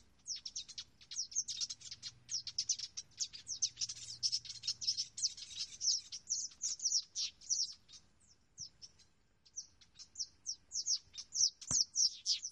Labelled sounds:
Black-headed Weaver (Ploceus melanocephalus)